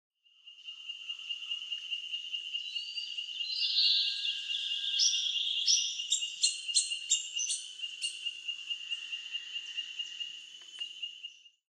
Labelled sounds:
Olive-green Tyrannulet (Phylloscartes virescens)
- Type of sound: song
- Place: Mozeskreek area, W Suriname, Suriname
- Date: 2011-03-14